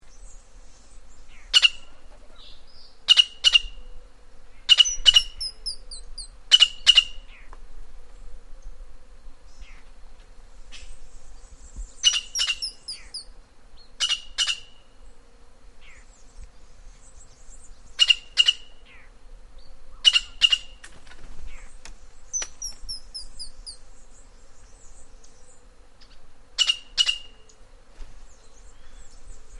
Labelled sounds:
White-tailed Jay (Cyanocorax mystacalis)
- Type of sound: call
- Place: Chaparri Lodge, Lambayeque, Peru
- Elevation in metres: 440
- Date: 2011-05-10 06:22
- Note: 'chiddik' calls. same recording session as XC120242